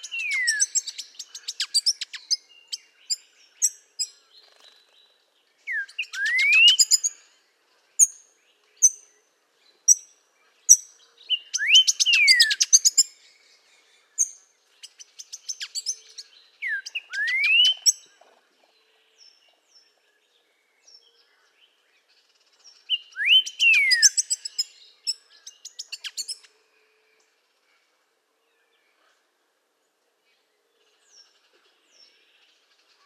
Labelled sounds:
Cinnamon-bellied Saltator (Saltator grandis)